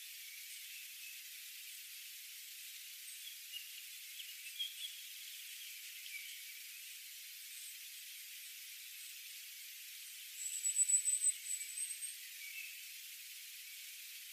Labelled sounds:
Common Firecrest (Regulus ignicapilla)